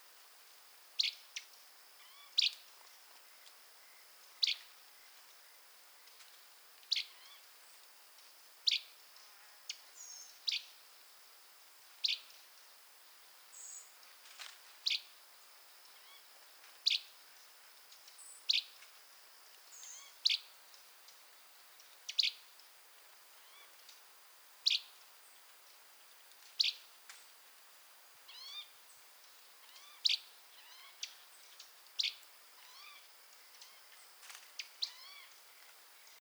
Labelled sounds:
American Grey Flycatcher (Empidonax wrightii)